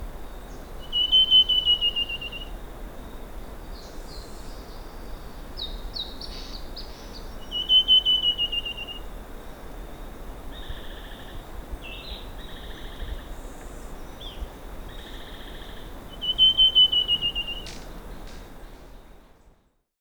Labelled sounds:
Slaty-crowned Antpitta (Grallaricula nana)
- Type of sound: duet, song
- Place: El Silencio-El Rancho, Cañón del Combeima, Ibagué, Tolima, Colombia
- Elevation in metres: 3000
- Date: 2020-08-16 09:00